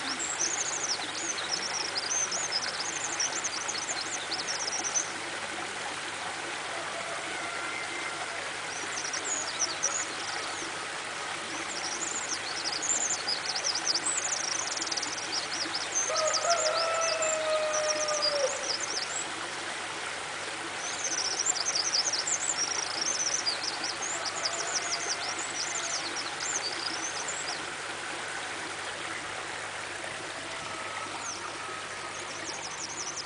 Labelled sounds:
Eurasian Wren (Troglodytes troglodytes)
- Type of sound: song